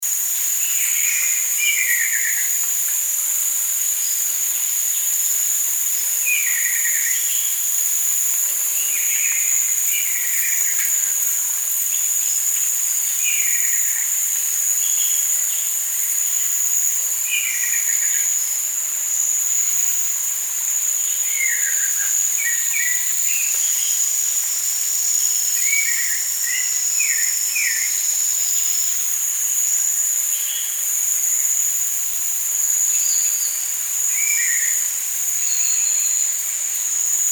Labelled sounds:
Pale-breasted Thrush (Turdus leucomelas)
- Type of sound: call, song, , call and half song
- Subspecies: albiventer
- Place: Jaqueira Private Reserve, State of Pernambuco, Brazil
- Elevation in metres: 700
- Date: 2004-03-23 16:56